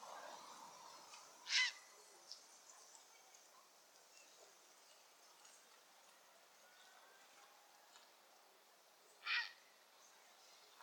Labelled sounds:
Grey Heron (Ardea cinerea)
- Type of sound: flight call
- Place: Augan, Morbihan, Bretagne, France
- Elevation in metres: 90
- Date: 2018-10-19 21:30
- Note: low frequences filter <500Hz